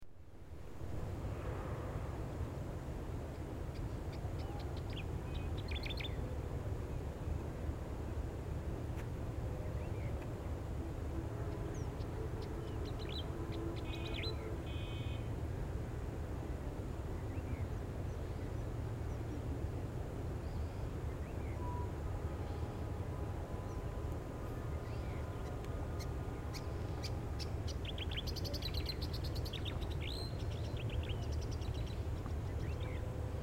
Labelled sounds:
Striated Grassbird (Megalurus palustris)
- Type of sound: call
- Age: adult
- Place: Rupganj Upazila (near North Rupshi), Narayanganj District, Dhaka Division, Bangladesh
- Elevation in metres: 10
- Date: 2021-02-22 09:30